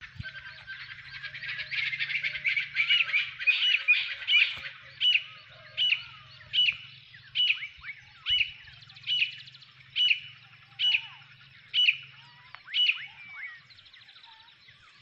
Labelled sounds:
Hildebrandt's Spurfowl (Pternistis hildebrandti)
- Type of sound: call, song
- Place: Mandegee farm, oloitoktok, Kenya
- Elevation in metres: 1500
- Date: 2020-11-16 8:59
- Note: several heard in the undergrowth